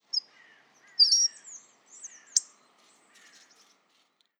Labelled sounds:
Hawfinch (Coccothraustes coccothraustes)
- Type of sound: call
- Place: Baggböle, Umeå, Västerbottens län, Sweden
- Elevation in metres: 10
- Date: 2022-02-25 08:00